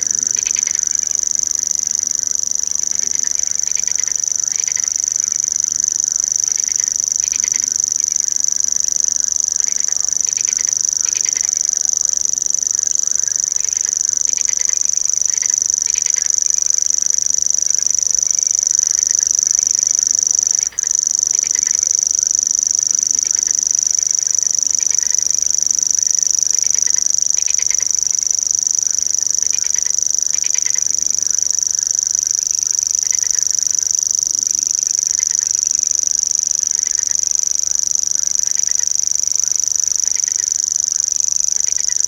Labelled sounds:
Common Grasshopper Warbler (Locustella naevia)
- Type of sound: song